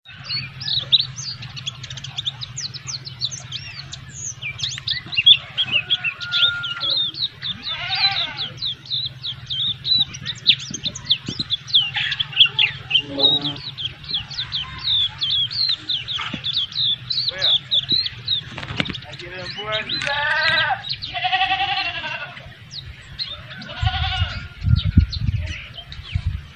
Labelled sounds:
Pale White-eye (Zosterops flavilateralis)
- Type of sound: imitation, song
- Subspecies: flavilateralis
- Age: adult
- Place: Mandegee farm, oloitoktok, Kenya
- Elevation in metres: 1500
- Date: 2020-11-01 15:34
- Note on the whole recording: a bird mimicking,african pied wagtail, dark-capped bulbul and a variable sunbird while singing the typical song of the white eye types,sound slightly amplified